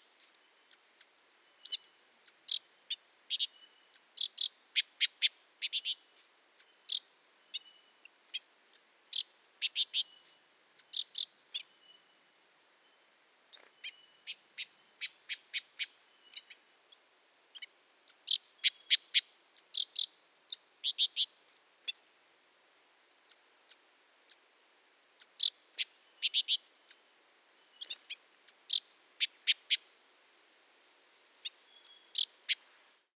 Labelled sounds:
Brown Thornbill (Acanthiza pusilla)
- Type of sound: call